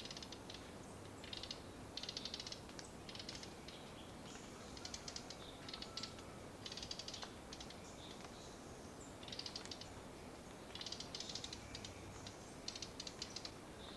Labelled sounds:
Grey-breasted Wood Wren (Henicorhina leucophrys)